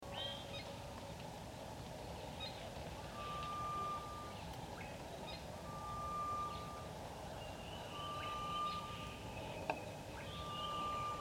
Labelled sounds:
Grey-headed Bushshrike (Malaconotus blanchoti)
- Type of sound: call
- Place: Hoedspruit, South Africa
- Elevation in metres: 550
- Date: 2020-04-11 07:00